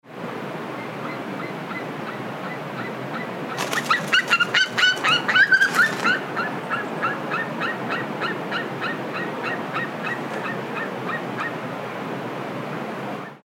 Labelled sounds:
Andean Guan (Penelope montagnii)
- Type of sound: alarm call
- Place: Parque Regional Natural Ucumarí, La Pastora, Risaralda, Colombia
- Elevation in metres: 3100
- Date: 2017-02-08 09:23